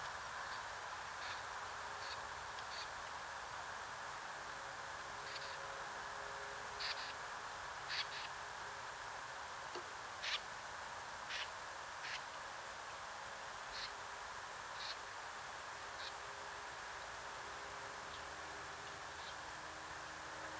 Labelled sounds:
Common Snipe (Gallinago gallinago)
- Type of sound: nocturnal flight call
- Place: Gif-sur-Yvette, Essonne, Île-de-France, France
- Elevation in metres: 70
- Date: 2021-01-08 18:00